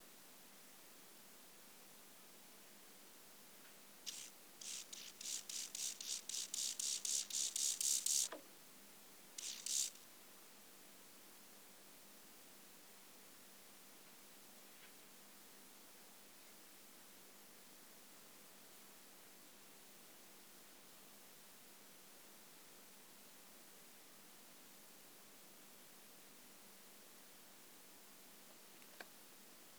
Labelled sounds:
Chorthippus mollis
- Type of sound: calling song
- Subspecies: ignifer
- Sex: male
- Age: adult
- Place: Ticino, Val Lavizzara, Fusio, Switzerland
- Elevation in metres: 1250
- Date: 1991-09-23
- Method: studio recording